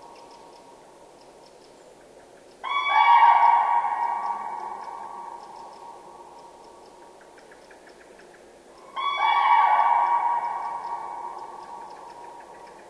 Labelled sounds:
Common Crane (Grus grus)